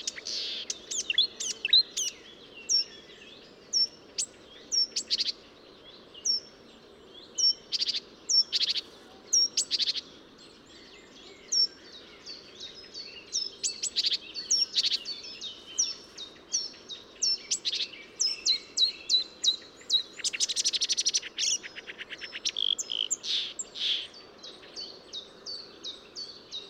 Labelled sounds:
Marsh Warbler (Acrocephalus palustris)
- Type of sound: song